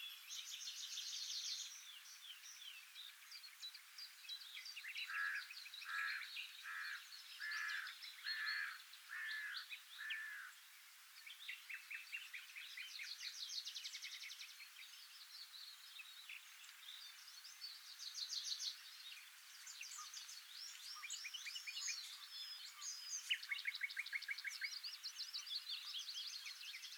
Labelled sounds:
Tree Pipit (Anthus trivialis)
- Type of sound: song